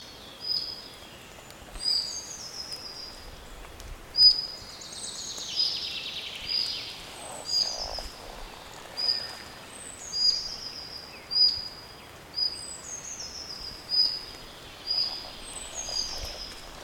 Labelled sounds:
Collared Flycatcher (Ficedula albicollis)
- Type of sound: call
- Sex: male
- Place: Südwestpfalz (near Kröppen), Rhineland-Palatinate, Germany
- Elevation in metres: 360
- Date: 2013-05-22 09:00